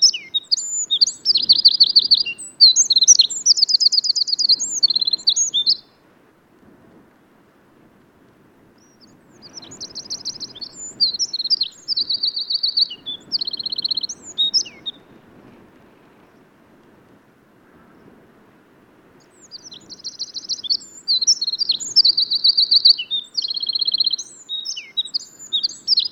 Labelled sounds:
Eurasian Wren (Troglodytes troglodytes)
- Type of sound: song